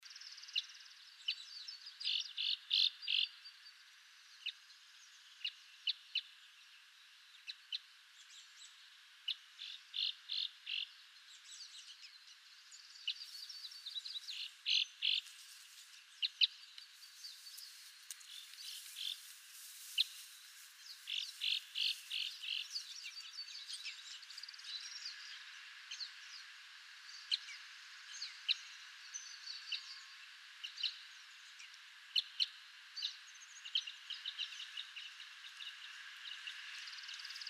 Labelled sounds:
Cassia Crossbill (Loxia sinesciuris)
- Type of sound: call, song
- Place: Diamondfield Jack Campground, South Hills, Sawtooth National Forest, Cassia County, Idaho, United States
- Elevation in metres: 2100
- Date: 2018-06-14 06:52